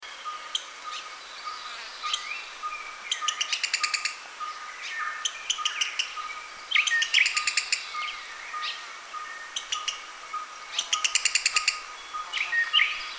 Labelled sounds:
Groundscraper Thrush (Turdus litsitsirupa)
- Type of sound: call
- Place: Dzalanyama Forest Reserve, southern access road, Central Region, Malawi
- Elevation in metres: 1200
- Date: 2015-11-26 11:09
- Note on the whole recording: Several birds together, one calling from mid canopy as they left the area in response to my presence. Possibly an alarm call